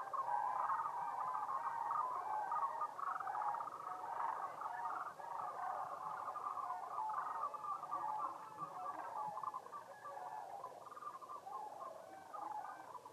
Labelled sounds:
Sandhill Crane (Antigone canadensis)
- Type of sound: call